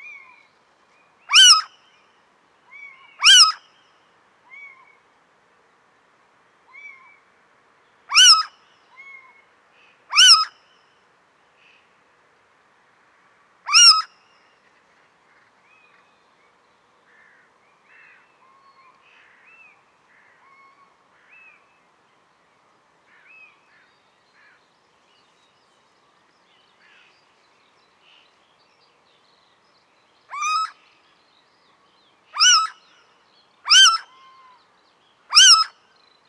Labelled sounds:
Little Owl (Athene noctua)